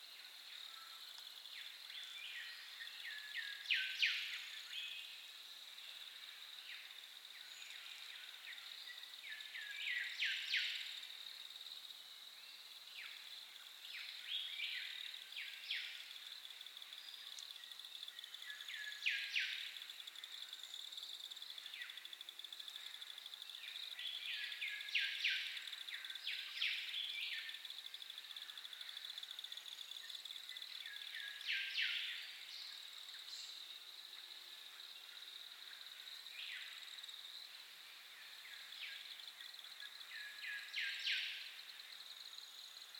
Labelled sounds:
Australian Golden Whistler (Pachycephala pectoralis)
- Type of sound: song
- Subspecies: xanthoprocta
- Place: Norfolk Island National Park, Australia
- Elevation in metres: 120
- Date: 2012-09-07 08:00